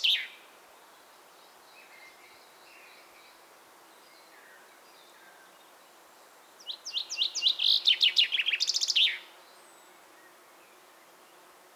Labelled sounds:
Common Chaffinch (Fringilla coelebs)
- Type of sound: song